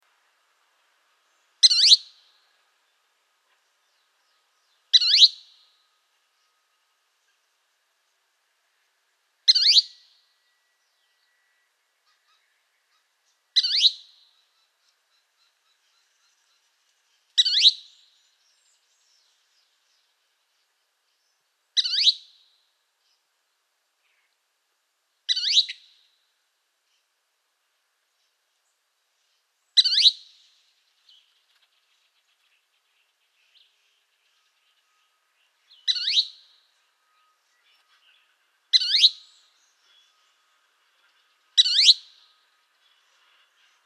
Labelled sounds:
Thick-billed Kingbird (Tyrannus crassirostris)
- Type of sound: call
- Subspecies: pompalis
- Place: Guadalupe Canyon, Peloncillo Mountains, Cochise County, Arizona, United States
- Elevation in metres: 1200
- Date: 2020-08-22 06:27
- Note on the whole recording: from exposed perches on top of a 20 m sycamore tree; many calls accompanied with rapid flicks of its wings